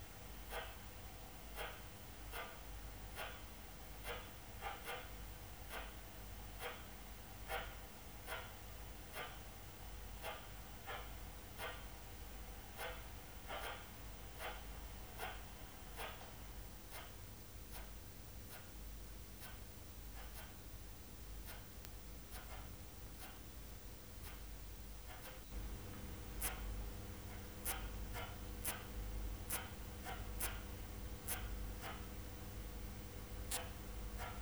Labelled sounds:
Bei-Bienko's Bush-cricket (Yersinella beybienkoi)
- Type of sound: calling song
- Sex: male
- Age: adult
- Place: Istrien, Umg. Triest, Italy
- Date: 1991-08-25
- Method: studio recording
- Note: Filename: yebe9101_125.wav; light: position-detection lamp; tape no.: R91-4; in 10x10x10 cm Plastikkaefig aufgenommen